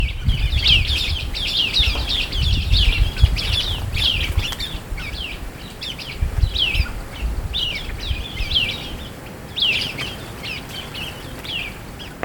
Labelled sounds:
Slender-billed White-eye (Zosterops tenuirostris)
- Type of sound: call
- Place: Palm Glen, Norfolk Island National Park, Norfolk Island, South Pacific, Australia
- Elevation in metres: 200
- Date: 2018-08-16 17:00